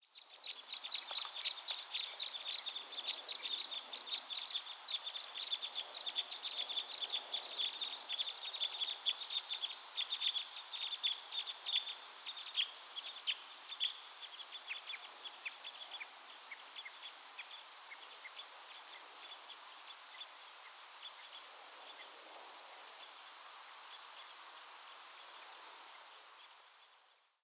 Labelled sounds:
Red Crossbill (Loxia curvirostra)
- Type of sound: call, flight call
- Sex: female, male
- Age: adult, juvenile
- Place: Värmdö, Stockholms län, Sweden
- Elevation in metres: 40
- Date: 2021-12-12 14:00
- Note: Flock of around a dozen birds passing overhead